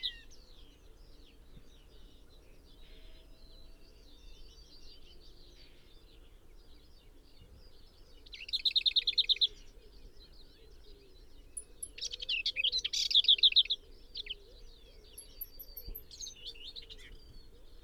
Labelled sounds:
Lesser Whitethroat (Curruca curruca)